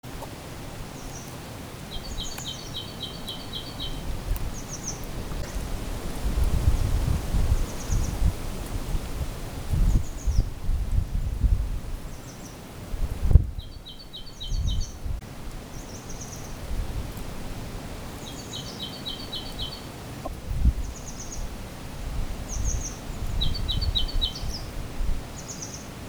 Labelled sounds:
Great Tit (Parus major)
- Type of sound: call
- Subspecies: bokharensis
- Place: Zhabagly, Tulkibas, South Kazakhstan, Kazakhstan
- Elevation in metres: 1900
- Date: 2014-05-14 12:00